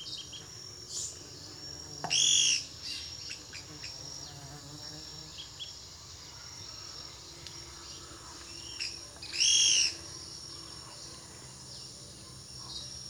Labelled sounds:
Pale-eyed Pygmy Tyrant (Atalotriccus pilaris)
- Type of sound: song